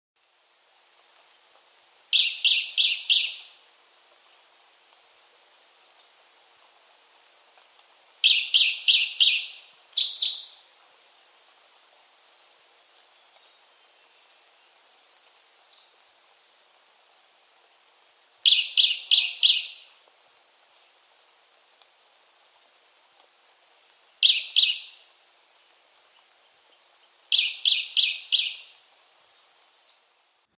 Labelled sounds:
Beautiful Jay (Cyanolyca pulchra)
- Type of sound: call, calls
- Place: Carchi: Chilma Alto, Ecuador
- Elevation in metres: 2265
- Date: 2002-07-18 06:25